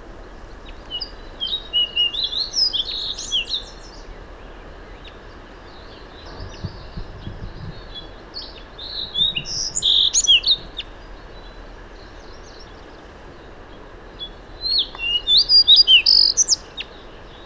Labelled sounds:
Slate-colored Fox Sparrow (Passerella schistacea)
- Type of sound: song